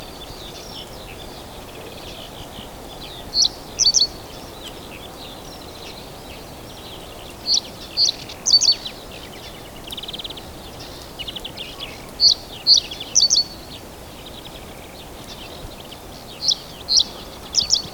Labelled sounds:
Common Reed Bunting (Emberiza schoeniclus)
- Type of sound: song
- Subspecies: stresemanni
- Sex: male
- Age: adult
- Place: Stupava, Malacky, Bratislavský kraj, Slovakia
- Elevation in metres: 140
- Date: 2020-04-20 07:00